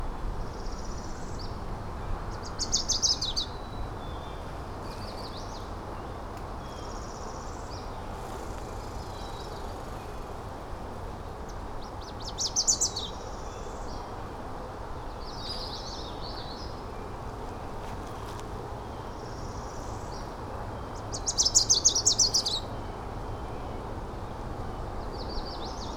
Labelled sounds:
Wilson's Warbler (Cardellina pusilla)
- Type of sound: song
- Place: Halifax, Halifax Regional Municipality, Nova Scotia, Canada
- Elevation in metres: 50
- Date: 2015-05-24 06:30
- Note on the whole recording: Clearest excerpt from longer recording